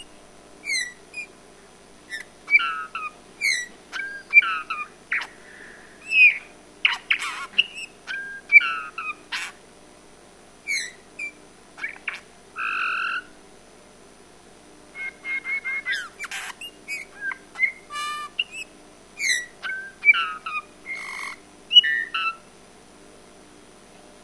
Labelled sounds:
Eurasian Bullfinch (Pyrrhula pyrrhula)